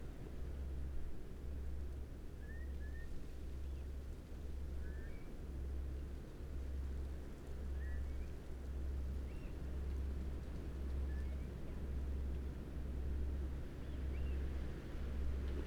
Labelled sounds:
Eurasian Curlew (Numenius arquata)
- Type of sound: call, flight call, wing beats
- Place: Ruthwell, Dumfries and Galloway, Scotland, United Kingdom
- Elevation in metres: 10
- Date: 2022-02-03 06:32